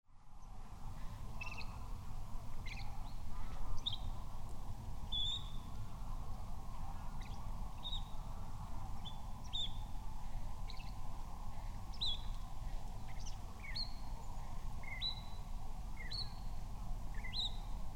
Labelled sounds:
Great Grey Shrike (Lanius excubitor)
- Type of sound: song, subsong
- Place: Akcja Siemianowka Bird Ringing Station (near Siemianowka), Podlaskie Voivodeship, Poland
- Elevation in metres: 150
- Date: 2020-10-12 06:30